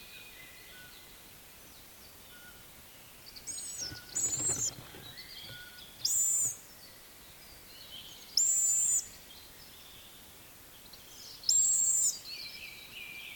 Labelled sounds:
Eurasian Pygmy Owl (Glaucidium passerinum)
- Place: Finland
- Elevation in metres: 80
- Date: 2021-05-30 00:30